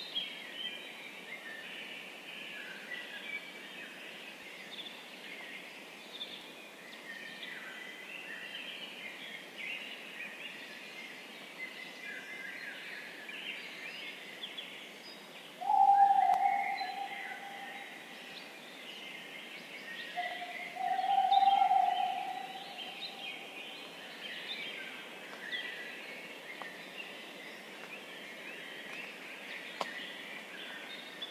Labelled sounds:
Tawny Owl (Strix aluco)
- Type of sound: song